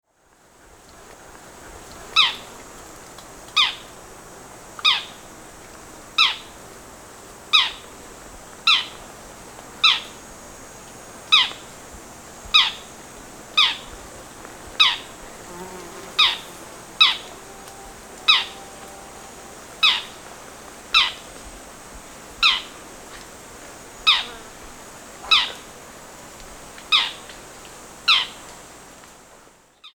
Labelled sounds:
Saffron-crested Tyrant-Manakin (Neopelma chrysocephalum)
- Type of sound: call
- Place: Bolivar, el pauji, Venezuela
- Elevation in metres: 900
- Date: 2010-12-05